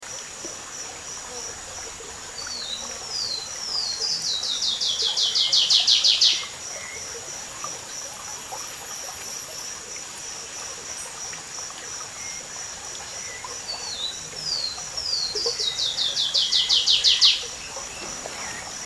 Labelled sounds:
Buff-rumped Warbler (Myiothlypis fulvicauda)
- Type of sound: song
- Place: Girón, Santander, Colombia
- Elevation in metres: 1000
- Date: 2017-02-25 07:30